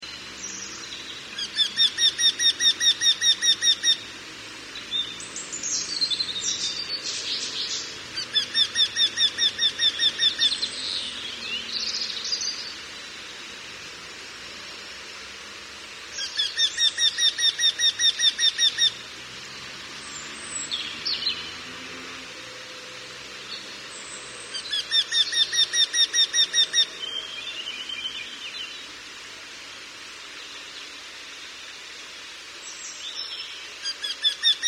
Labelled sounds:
Eurasian Wryneck (Jynx torquilla)
- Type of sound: song
- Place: El Baix Llobregat (near Abrera), Barcelona, Catalunya, Spain
- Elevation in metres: 90
- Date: 2017-04-01 09:30